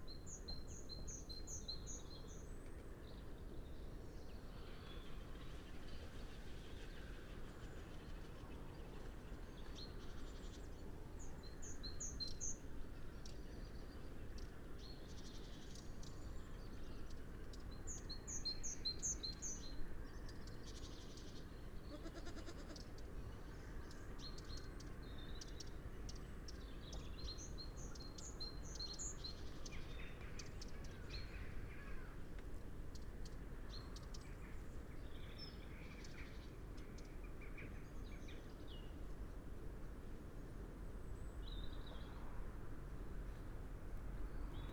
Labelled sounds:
Great Tit (Parus major)
- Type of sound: song